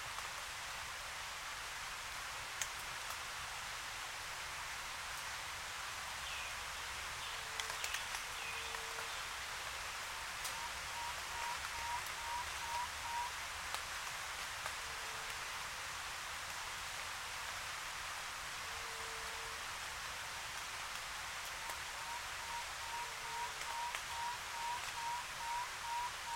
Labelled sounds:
Spotted Bamboowren (Psilorhamphus guttatus)
- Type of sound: song